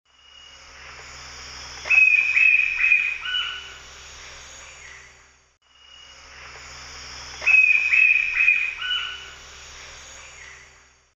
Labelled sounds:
Cream-colored Woodpecker (Celeus flavus)
- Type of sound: call
- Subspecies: flavus
- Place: Sucumbíos: 'Sacha Lodge', n bank Río Napo, Ecuador
- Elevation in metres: 220